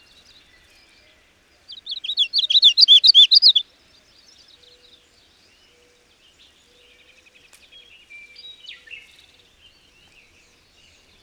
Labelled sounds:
Painted Whitestart (Myioborus pictus)
- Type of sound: song